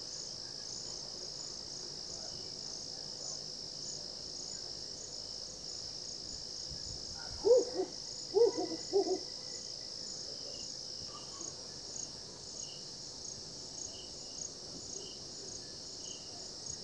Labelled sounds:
African Wood Owl (Strix woodfordii)
- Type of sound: song